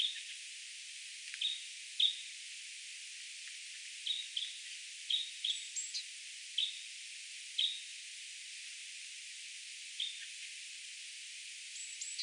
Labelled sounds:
Red Crossbill (Loxia curvirostra)
- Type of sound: call